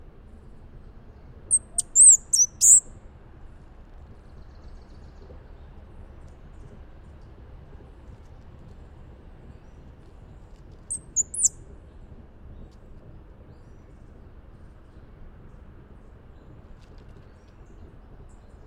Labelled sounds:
Green-striped Brushfinch (Arremon virenticeps)
- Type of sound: song
- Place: Mex DF entrance Desierto de los Leones, Mexico
- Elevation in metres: 2900
- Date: 2016-06-22 09:00